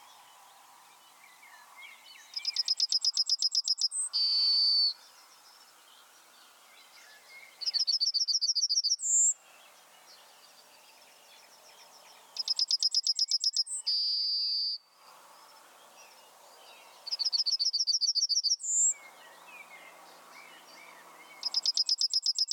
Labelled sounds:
Yellowhammer (Emberiza citrinella)
- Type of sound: song